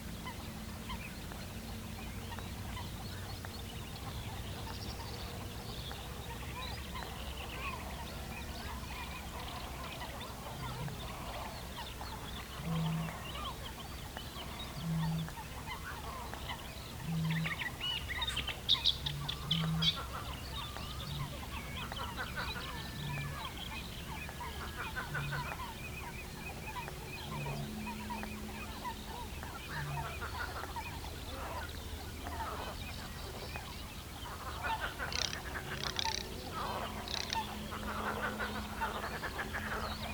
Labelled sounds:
Garganey (Spatula querquedula)
- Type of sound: flight call